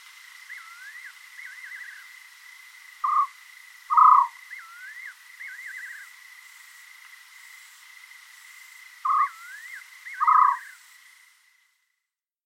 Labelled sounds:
African Scops Owl (Otus senegalensis)
- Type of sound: call